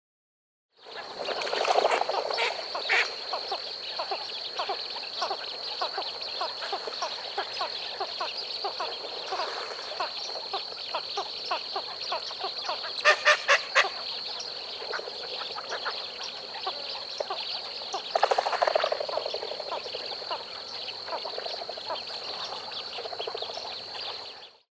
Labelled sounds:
Blue-winged Teal (Spatula discors)
- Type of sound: call, flight call
- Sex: female, male
- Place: south Shiloh Marsh area, Merritt Island NWR, Florida, United States
- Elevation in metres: 0
- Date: 2014-02-26 08:06
- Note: dozens of BW Teals present in marsh, I didn't see the exact birds that were calling presumed female quacks at takeoff at beginning of recording, presumed male clucks and faint high-pitched calls from marsh, presumed female quacks from marsh later in recording